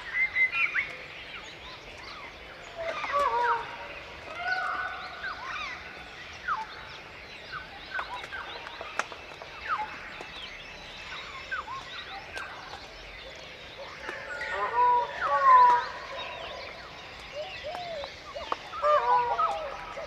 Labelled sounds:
Indian Peafowl (Pavo cristatus)
- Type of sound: alarm call